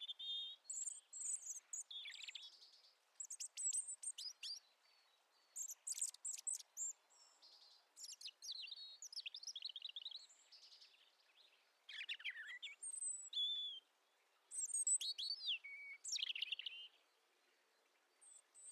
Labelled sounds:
European Robin (Erithacus rubecula)